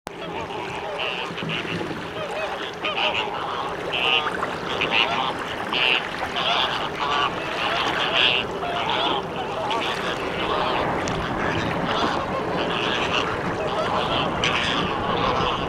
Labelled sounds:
American Flamingo (Phoenicopterus ruber)
- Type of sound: call
- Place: Santuario de Flora y Fauna Los Flamencos, La Guajira, Colombia
- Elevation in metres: 0
- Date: 2014-01-20 11:00
- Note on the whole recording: natural vocalization; calls from the same group of birds as in XC165592, but while they were perched in the lagoon